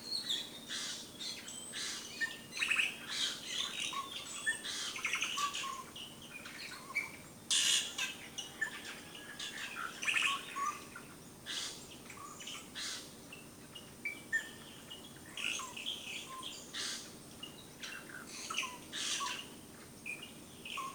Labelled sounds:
Hair-crested Drongo (Dicrurus hottentottus)
- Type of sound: song